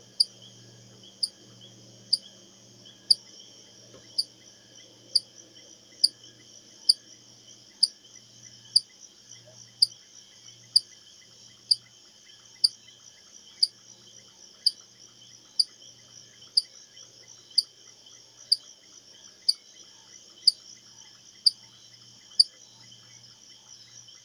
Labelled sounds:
Scissor-tailed Nightjar (Hydropsalis torquata)
- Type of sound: song